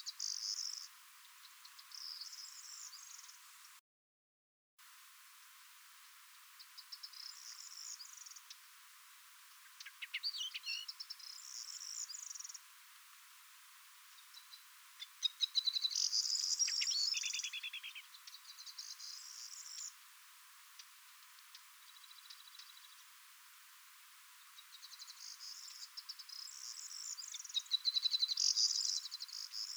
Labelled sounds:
Corn Bunting (Emberiza calandra)
- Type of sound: song